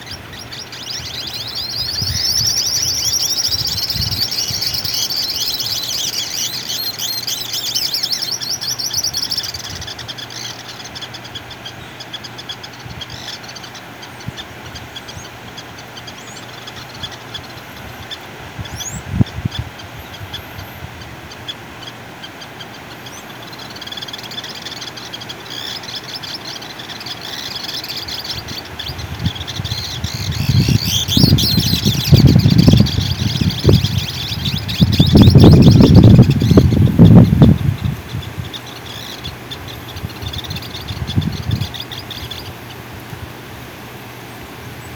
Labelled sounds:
Pale-headed Jacamar (Brachygalba goeringi)
- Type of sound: song